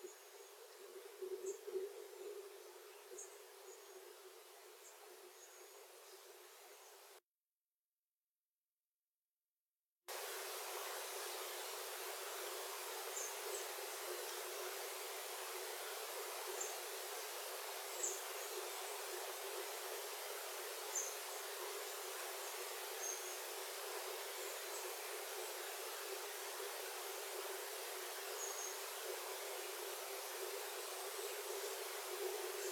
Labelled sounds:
Long-tailed Tit (Aegithalos caudatus)